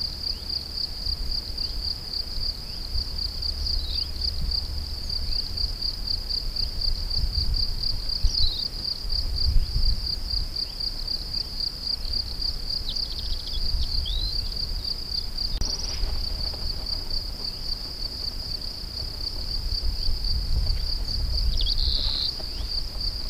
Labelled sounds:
Eurasian Skylark (Alauda arvensis)
- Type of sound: call